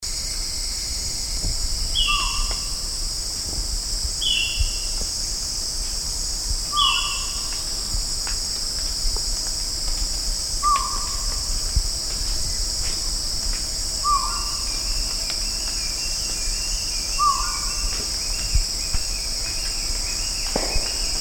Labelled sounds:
New Guinea Friarbird (Philemon novaeguineae)
- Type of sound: song
- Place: Saporkren, Waigeo Selatan, Kabupaten Raja Ampat, Papua Barat, Indonesia
- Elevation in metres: 200
- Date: 2017-10-12 17:30
- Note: Help!! Recorded from our resort......doesnt sound like the Boobook to me but what else could it be?